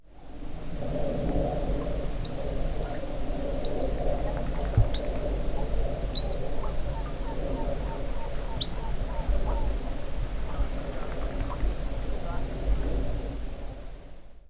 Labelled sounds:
Common Chiffchaff (Phylloscopus collybita)
- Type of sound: call
- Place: Gemeinde Hard (near Hard), Bregenz, Vorarlberg, Austria
- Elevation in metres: 400
- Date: 2022-12-11 13:00
- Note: very likely same individual as in XC766083 and perhaps as in XC766339